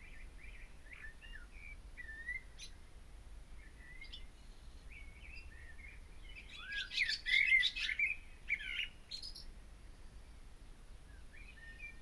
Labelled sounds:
Barn Swallow (Hirundo rustica)